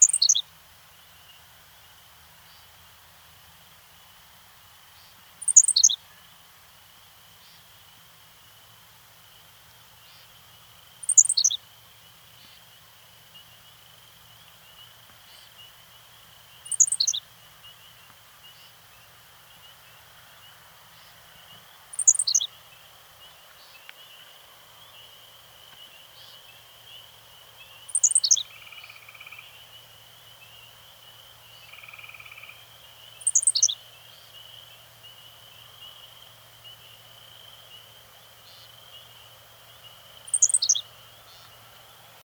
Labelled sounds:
Henslow's Sparrow (Centronyx henslowii)